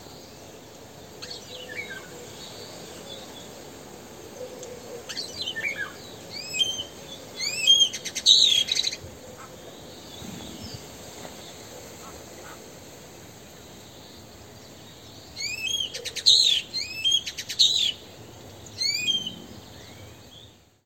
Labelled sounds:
Spotless Starling (Sturnus unicolor)
- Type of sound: call, imitation
- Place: Cuenca Alta del Manzanares (near Soto del Real), Madrid, Comunidad de Madrid, Spain
- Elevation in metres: 950
- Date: 2020-04-16 10:58
- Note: Imitación oropendola y reclamo con alas batientes Grabado en urbanización de baja densidad con abundante arbolado